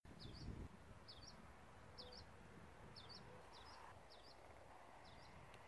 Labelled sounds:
Hume's Leaf Warbler (Phylloscopus humei)
- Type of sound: call
- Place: La Guérinière, Vendée, Pays de la Loire, France
- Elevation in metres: 0
- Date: 2019-02-03 11:30